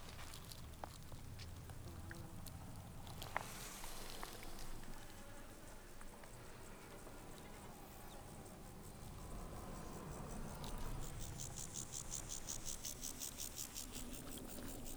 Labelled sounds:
Heath Grasshopper (Chorthippus vagans)
- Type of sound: calling song
- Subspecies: dissimilis
- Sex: male
- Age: adult
- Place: Rhodos, Mt. Attaviros, near summit, 2007-06-04 loc4, Greece
- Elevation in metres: 820
- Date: 2007-06-04 15:28